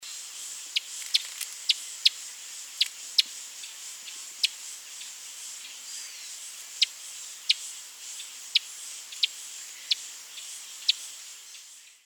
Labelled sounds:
Tropical Gnatcatcher (Polioptila plumbea)
- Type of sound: call
- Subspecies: atricapilla
- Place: Cavernas do Peruaçu National Park, Brazil
- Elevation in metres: 750
- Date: 2002-02-09 12:51
- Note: Semi-deciduous forest near caatinga. This is Call B in our DVD-ROM 'Birds of Brazil'